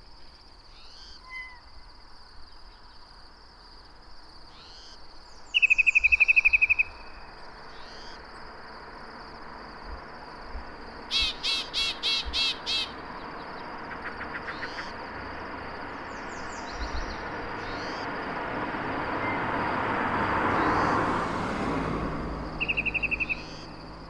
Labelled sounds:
Yellow-breasted Chat (Icteria virens)
- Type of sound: song